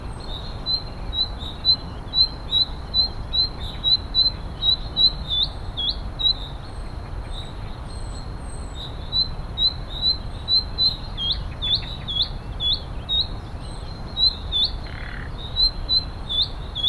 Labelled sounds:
Common Nightingale (Luscinia megarhynchos)
- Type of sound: alarm call, call
- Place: Trento (near Località Produttiva I), Provincia autonoma di Trento, Trentino-Alto Adige, Italy
- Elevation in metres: 200
- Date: 2023-05-01 09:30